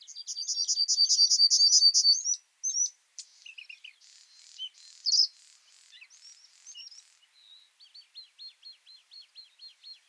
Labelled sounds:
Yellowhammer (Emberiza citrinella)
- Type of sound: song